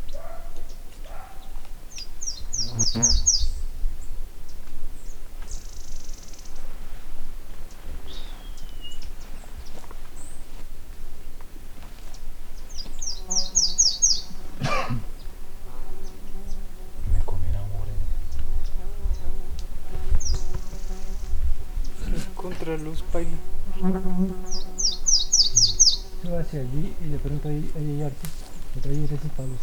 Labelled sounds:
Slate-throated Whitestart (Myioborus miniatus)
- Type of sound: song